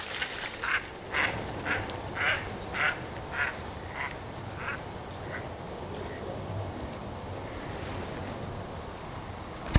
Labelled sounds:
American Black Duck (Anas rubripes)
- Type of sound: call, flight call
- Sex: male
- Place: Hawk Rise Sanctuary (near Linden), Union County, New Jersey, United States
- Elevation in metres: 0
- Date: 2019-11-13 07:30